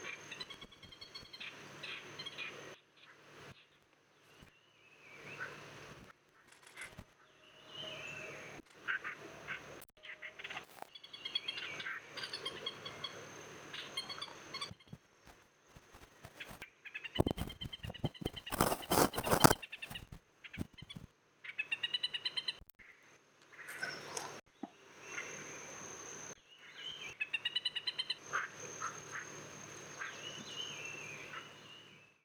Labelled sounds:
Banasura Laughingthrush (Montecincla jerdoni)
- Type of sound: call